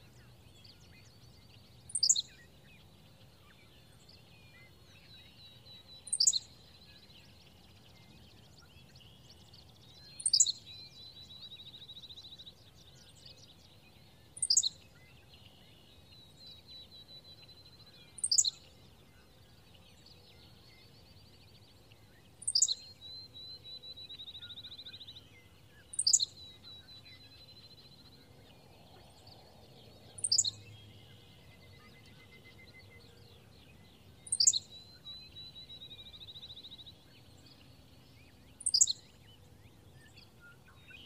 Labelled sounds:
Henslow's Sparrow (Centronyx henslowii)
- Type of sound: song